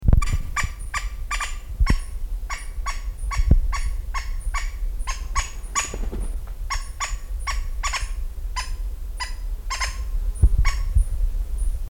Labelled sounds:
Powerful Woodpecker (Campephilus pollens)
- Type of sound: call
- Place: Celica, Loja, Ecuador
- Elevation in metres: 2200
- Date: 2005-04-19 9:00